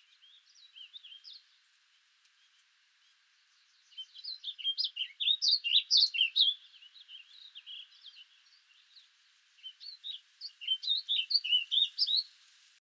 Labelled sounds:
Warbling Vireo (Vireo gilvus)
- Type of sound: song